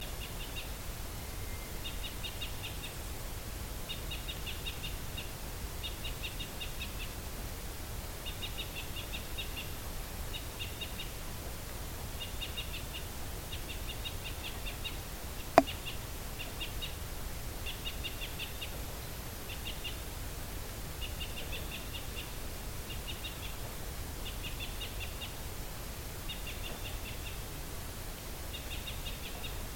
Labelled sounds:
Hispaniolan Crossbill (Loxia megaplaga)
- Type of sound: flight call
- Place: Zapoten, Dominican Republic
- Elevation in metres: 2000
- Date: 2013-11-02 12:37